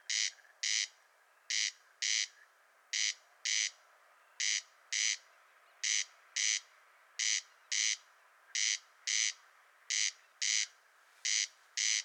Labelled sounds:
Corn Crake (Crex crex)
- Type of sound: song